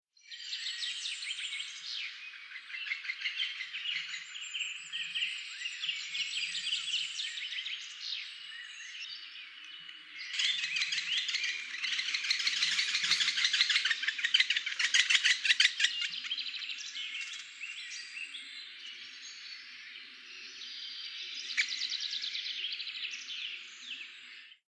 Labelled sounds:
Middle Spotted Woodpecker (Dendrocoptes medius)
- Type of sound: call
- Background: Vink)
- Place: Waharday, Luxembourg, Belgium
- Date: 2007-03-17 07:30
- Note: Interaction of two birds